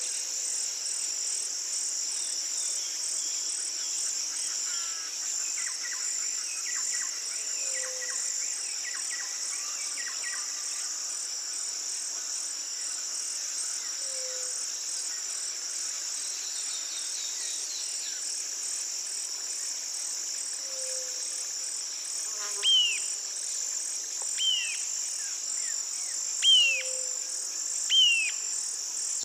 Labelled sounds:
Purus Jacamar (Galbalcyrhynchus purusianus)
- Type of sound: call